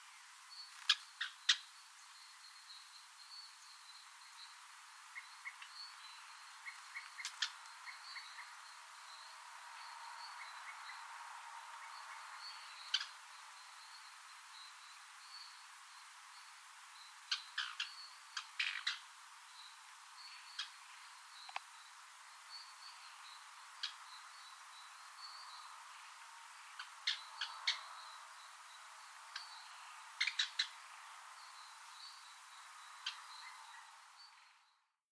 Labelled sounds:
Rufous-crowned Tody-Flycatcher (Poecilotriccus ruficeps)
- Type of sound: call
- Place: Reserva Bosque Hanne, Utuana, Loja, Ecuador
- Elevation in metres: 1400
- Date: 2015-01-15 10:00
- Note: same pair as XC210289